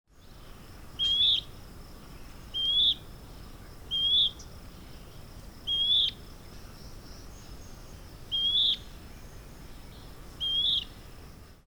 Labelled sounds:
Western Wood Pewee (Contopus sordidulus)
- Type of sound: song
- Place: Bassett Park, Washtucna, Adams Co., WA, United States
- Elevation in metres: 309
- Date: 2009-05-23 8:40